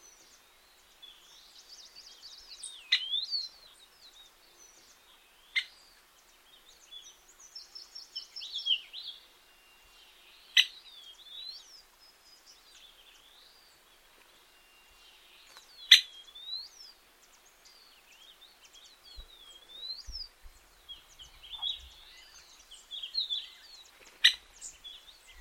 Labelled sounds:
Crimson-breasted Woodpecker (Dryobates cathpharius)
- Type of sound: call